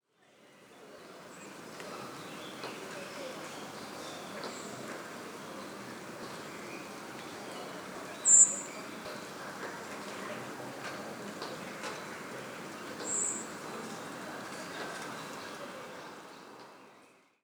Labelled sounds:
Eyebrowed Thrush (Turdus obscurus)
- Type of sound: call, flight call
- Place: Tianlin Community, Shanghai, China
- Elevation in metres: 10
- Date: 2022-11-11 12:28